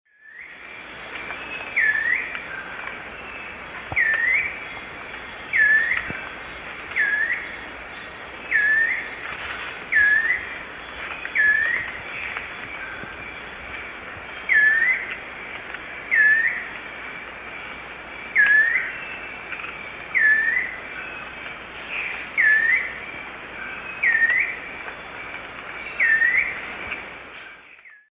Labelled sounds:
Blue-backed Manakin (Chiroxiphia pareola)
- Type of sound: call
- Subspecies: napensis
- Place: Orellana: 'Tiputini Biodiversity Station', Ecuador
- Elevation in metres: 235